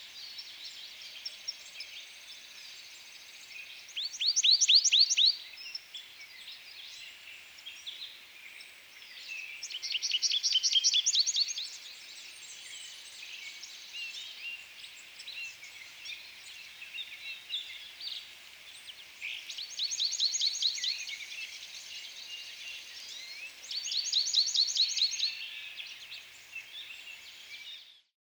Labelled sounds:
American Goldfinch (Spinus tristis)
- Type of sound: song